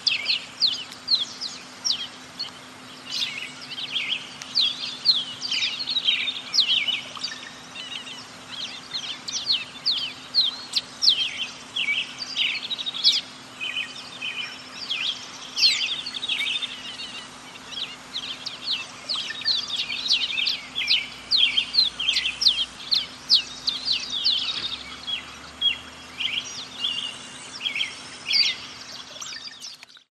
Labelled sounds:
Chestnut-bellied Seedeater (Sporophila castaneiventris)